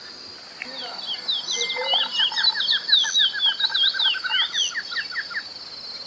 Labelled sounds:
Chestnut-bellied Seed Finch (Sporophila angolensis)
- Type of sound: song
- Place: Piscicultura - Goiânia, Goiânia, Goiás, Brazil
- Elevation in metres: 700
- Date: 2022-04-03 6:44